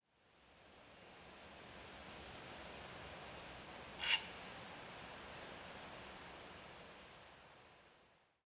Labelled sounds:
Purple Heron (Ardea purpurea)
- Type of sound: nocturnal flight call
- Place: Baix Ebre (near L'Ametlla de Mar), Tarragona, Catalunya, Spain
- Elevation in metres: 20
- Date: 2023-05-05 03:30